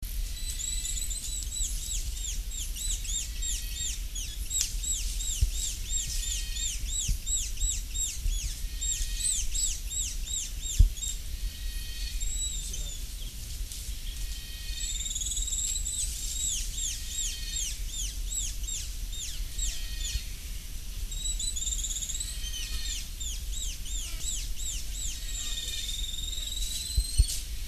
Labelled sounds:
Chestnut-crowned Becard (Pachyramphus castaneus)
- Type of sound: call, song, calls (?) and song
- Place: Brazil Angelina, Santa Catarina, Brazil
- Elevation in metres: 590
- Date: 2010-02-03